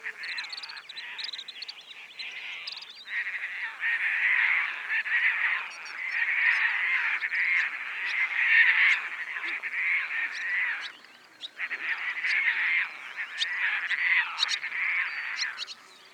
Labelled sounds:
Caspian Tern (Hydroprogne caspia)
- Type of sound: call
- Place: Durgun, Khovd, Mongolia
- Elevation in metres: 1200
- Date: 2022-09-03 09:00